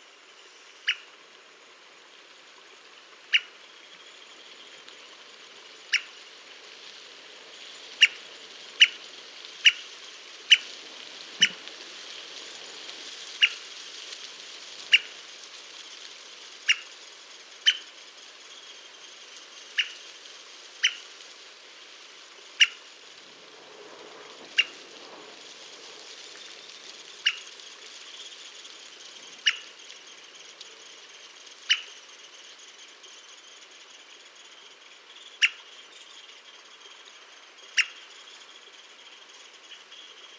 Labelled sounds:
American Three-toed Woodpecker (Picoides dorsalis)
- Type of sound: call